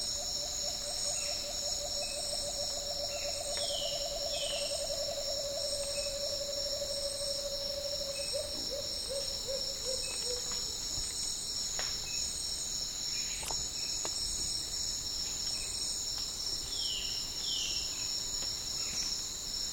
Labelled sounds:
Striated Antthrush (Chamaeza nobilis)